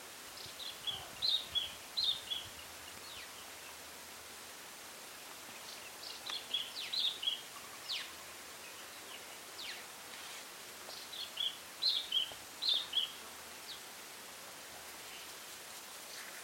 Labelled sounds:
Long-billed Crombec (Sylvietta rufescens)
- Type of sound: call
- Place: Grahamstown, Western District, Eastern Cape, South Africa
- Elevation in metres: 600
- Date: 2018-04-22 16:00
- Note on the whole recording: A bird heard in a suburban garden in thick scrub in autumn